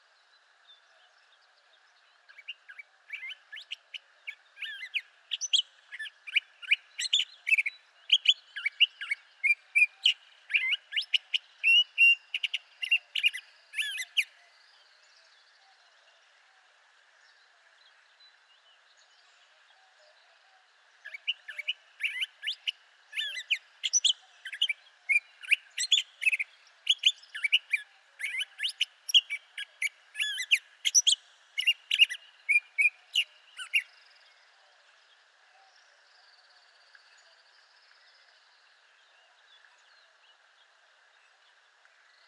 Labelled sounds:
Curve-billed Thrasher (Toxostoma curvirostre)
- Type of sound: song